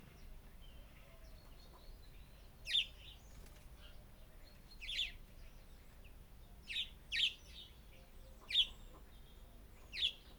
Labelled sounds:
House Sparrow (Passer domesticus)
- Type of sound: call, imitation, mimicry/imitation
- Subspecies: domesticus
- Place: Ryedale District, (near Helperthorpe), North Yorkshire, England, United Kingdom
- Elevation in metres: 80
- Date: 2020-01-20 09:09